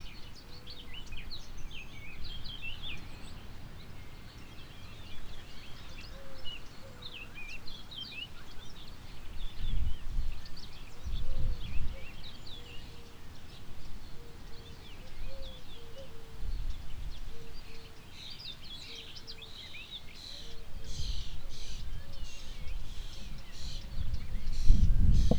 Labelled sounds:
Eurasian Blackcap (Sylvia atricapilla)
- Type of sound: song
- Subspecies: gularis
- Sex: male
- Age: adult
- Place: Paul da Pedreira do Cabo Da Praia, Praia da Vitória, Azores, Portugal
- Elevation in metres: 0
- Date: 2023-07-16 17:12